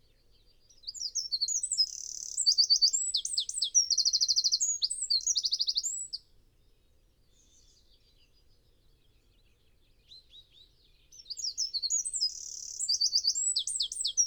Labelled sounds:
Eurasian Wren (Troglodytes troglodytes)
- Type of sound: song